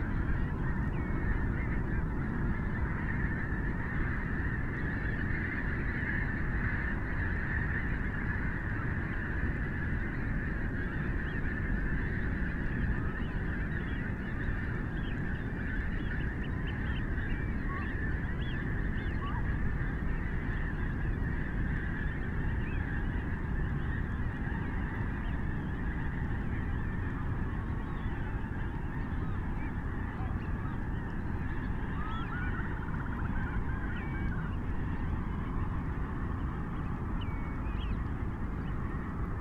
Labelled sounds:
Pink-footed Goose (Anser brachyrhynchus)